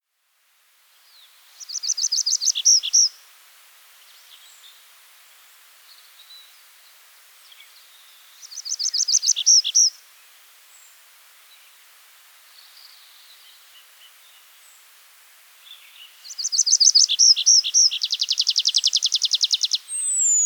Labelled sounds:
Tree Pipit (Anthus trivialis)
- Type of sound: song
- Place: Verdal, Nord-Trøndelag, Norway
- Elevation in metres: 440
- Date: 2015-05-05 06:00